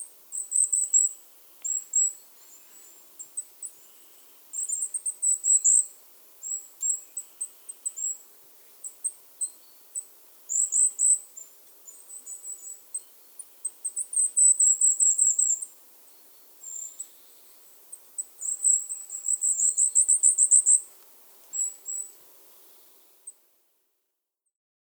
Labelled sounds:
Goldcrest (Regulus regulus)